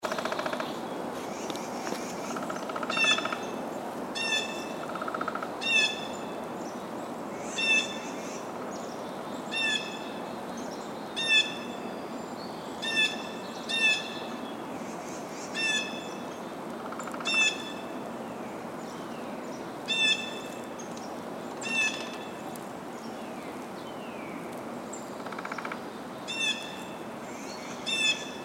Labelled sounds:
Blue Jay (Cyanocitta cristata)
- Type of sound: song
- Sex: male
- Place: Dryden (near Ithaca), Tompkins County, New York, United States
- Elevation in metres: 320
- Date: 2021-04-07 08:00